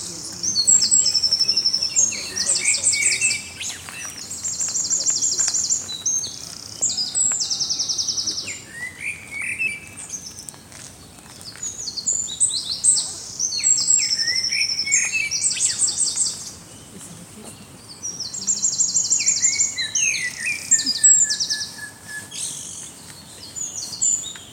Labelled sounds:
Common Blackbird (Turdus merula)